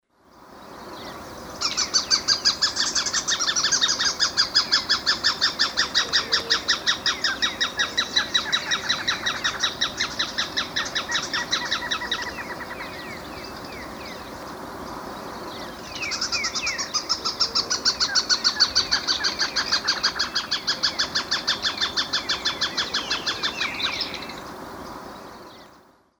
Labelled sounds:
Rufous-fronted Thornbird (Phacellodomus rufifrons)
- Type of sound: song, songs
- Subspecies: peruvianus
- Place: Cajamarca: San Ignacio road, Peru
- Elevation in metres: 900
- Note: Moore et al. 2013: Bird Sounds of Ecuador DVD. Group. Edited